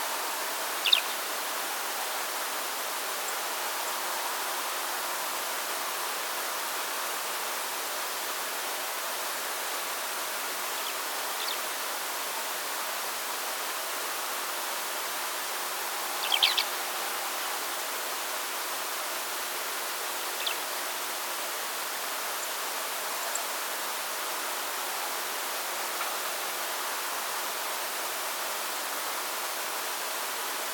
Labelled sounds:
Eurasian Skylark (Alauda arvensis)
- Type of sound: nocturnal flight call